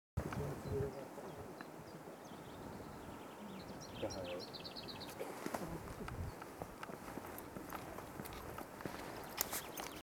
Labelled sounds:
Lesser Whitethroat (Curruca curruca)
- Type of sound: song
- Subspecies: curruca
- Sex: male
- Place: Nordstrand, Skagen, Frederikshavn Municipality, North Denmark Region, Denmark
- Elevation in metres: 2
- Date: 2014-05-04 09:30
- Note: The song starts with a slith impersonation of song of Eastern Subalpine Warbler sitting close by